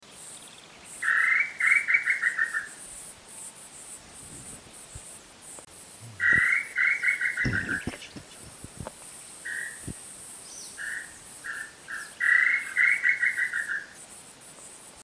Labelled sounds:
Tataupa Tinamou (Crypturellus tataupa)
- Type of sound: call
- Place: Aracruz, Espirito Santo, Brazil
- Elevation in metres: 60
- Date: 2013-02-04 10:30